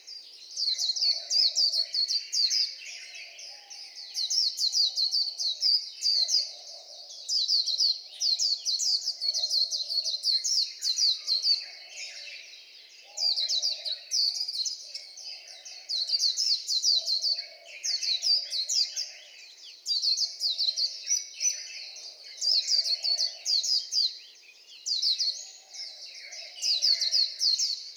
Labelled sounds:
Swinhoe's White-eye (Zosterops simplex)
- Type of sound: dawn song